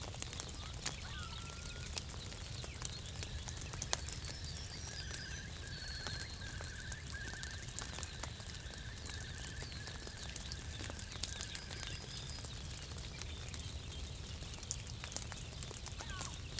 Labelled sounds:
Eurasian Curlew (Numenius arquata)
- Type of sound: call, flight call, song
- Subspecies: orientalis
- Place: Kabansky District, Buryatiya Republits, Russian Federation
- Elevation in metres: 460
- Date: 2019-06-22 05:00